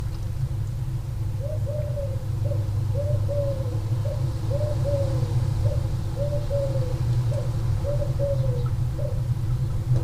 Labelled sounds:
Eurasian Collared Dove (Streptopelia decaocto)
- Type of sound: call
- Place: Roosendaal, Roosendaal, Noord-Brabant, Netherlands
- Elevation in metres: 10
- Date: 2020-11-15 08:27